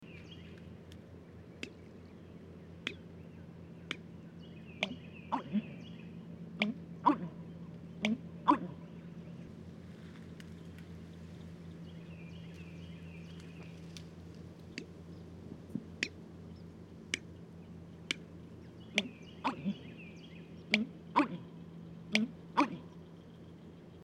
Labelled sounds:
American Bittern (Botaurus lentiginosus)
- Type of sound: song
- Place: Lambert, Quitman County, Mississippi, United States
- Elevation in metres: 50
- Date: 2016-04-02 11:30
- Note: Bird seen out in open at first. Waded into vegetation then began to vocalize